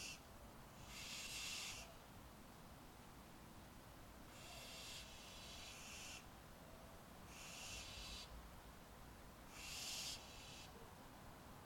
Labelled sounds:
Western Barn Owl (Tyto alba)
- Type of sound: begging call